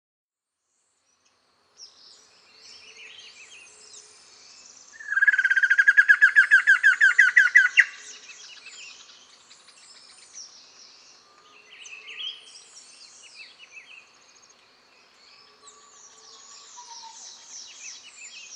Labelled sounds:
Giant Antshrike (Batara cinerea)
- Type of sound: song
- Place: Calilegua NP, Jujuy, Argentina
- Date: 2013-10-20 08:00